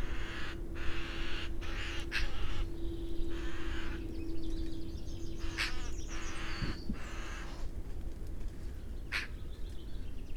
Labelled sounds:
Eurasian Magpie (Pica pica)